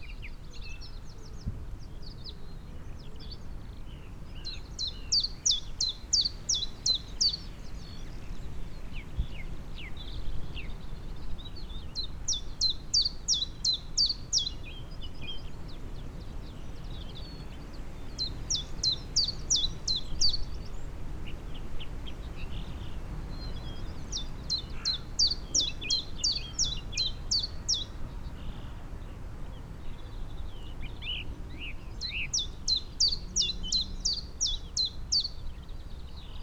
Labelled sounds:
Common Chiffchaff (Phylloscopus collybita)
- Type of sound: song